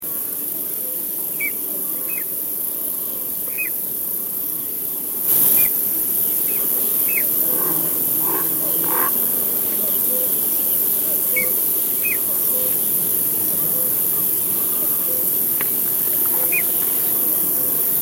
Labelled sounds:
Lesser Spotted Eagle (Clanga pomarina)
- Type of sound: song, display song
- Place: Tg. Mures, Transylvania, Romania
- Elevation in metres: 450
- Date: 2009-05-21 12:10